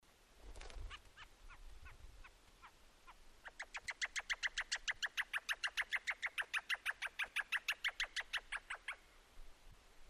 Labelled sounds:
Canada Jay (Perisoreus canadensis)
- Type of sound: call
- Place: Estok, Alaska, United States
- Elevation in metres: 452
- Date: 2012-08-08
- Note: squeaky call